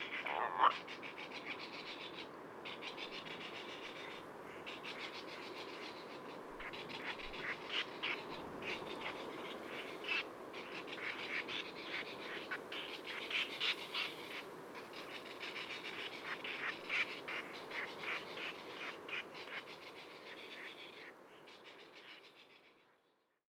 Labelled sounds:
Dimorphic Egret (Egretta dimorpha)
- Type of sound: call